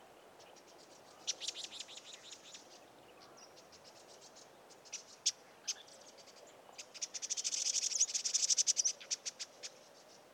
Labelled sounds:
Karoo Scrub Robin (Cercotrichas coryphoeus)
- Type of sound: alarm call
- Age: adult
- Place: Makana Local Municipality (near Glen Ambrose), Western District, Eastern Cape, South Africa
- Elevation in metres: 500
- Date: 2021-03-28 07:30
- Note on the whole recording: Alarm calls of a few Karoo Scrub Robins recorded in a thickly wooded valley in the early morning in late summer